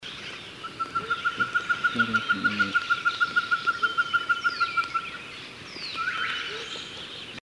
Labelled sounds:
Pacific Pygmy Owl (Glaucidium peruanum)
- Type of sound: song
- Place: Loja: Tambo Negro 10 km E Macará, Ecuador
- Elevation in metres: 650
- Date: 1991-02-04 7:28